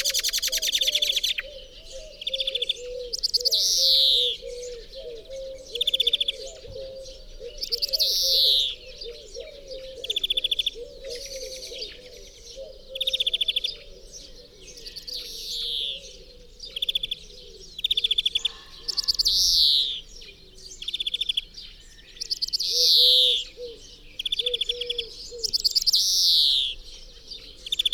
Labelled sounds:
European Greenfinch (Chloris chloris)
- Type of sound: song